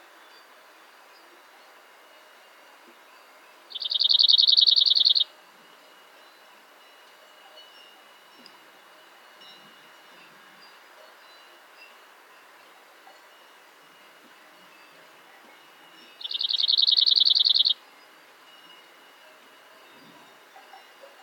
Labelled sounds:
Cirl Bunting (Emberiza cirlus)
- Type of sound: song